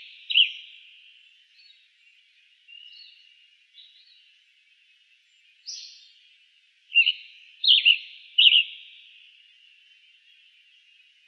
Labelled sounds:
Western Tanager (Piranga ludoviciana)
- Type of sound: song